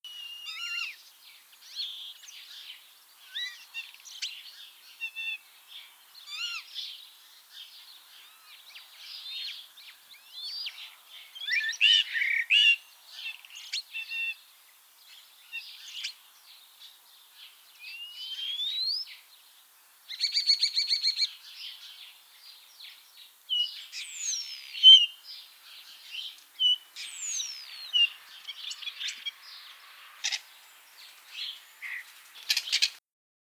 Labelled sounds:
Common Starling (Sturnus vulgaris)
- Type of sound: call, imitation, song, mimicry/imitation
- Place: Kirchstr. 23, Hagenheim/Hofstetten, near Landsberg, Oberbayern, Bayern, Germany
- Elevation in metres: 650
- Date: 2021-02-27 8:33